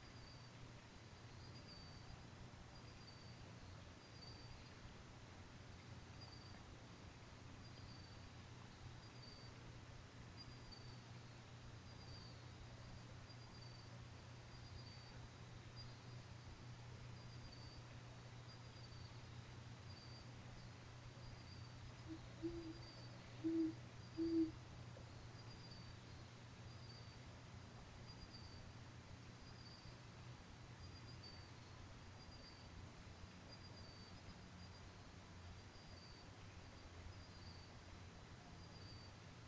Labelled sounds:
Great Horned Owl (Bubo virginianus)
- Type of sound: call